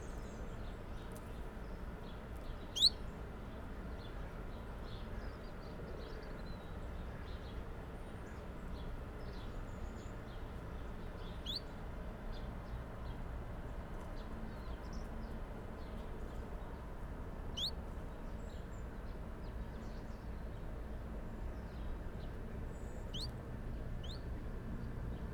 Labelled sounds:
Willow Warbler (Phylloscopus trochilus)
- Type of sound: call
- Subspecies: trochilus
- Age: adult
- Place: Ryedale District, (near Helperthorpe), North Yorkshire, England, United Kingdom
- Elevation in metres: 80
- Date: 2020-09-02 08:07